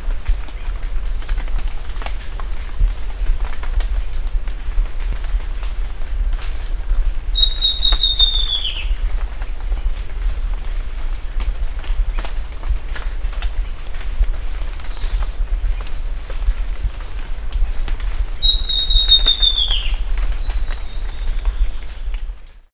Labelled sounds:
Southern Chestnut-tailed Antbird (Myrmeciza hemimelaena)
- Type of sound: song